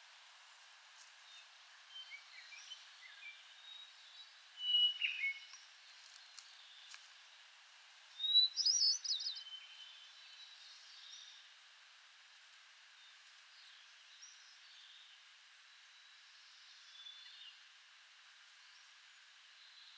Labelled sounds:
Hermit Thrush (Catharus guttatus)
- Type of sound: song